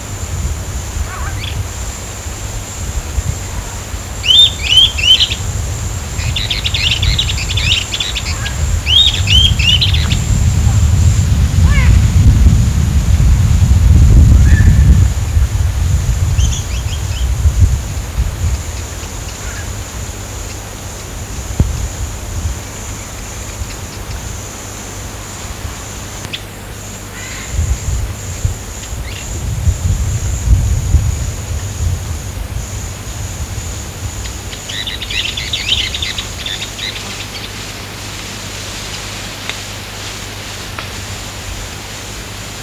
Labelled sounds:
Yungas Tyrannulet (Phyllomyias weedeni)
- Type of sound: song